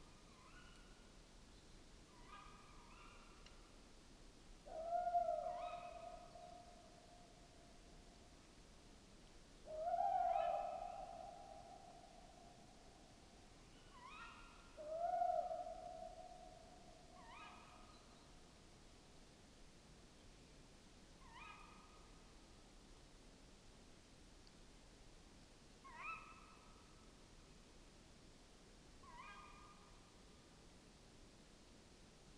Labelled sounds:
Tawny Owl (Strix aluco)
- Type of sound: song